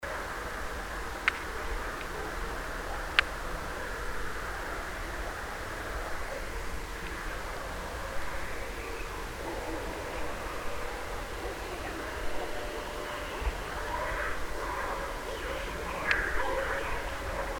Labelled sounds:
Long-eared Owl (Asio otus)
- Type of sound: flight call
- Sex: male
- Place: Pomiechówek (near Pomiechowo), Nowy Dwór Mazowiecki County, Masovian Voivodeship, Poland
- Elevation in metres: 70
- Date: 2013-04-08 21:25
- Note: Highly cleaned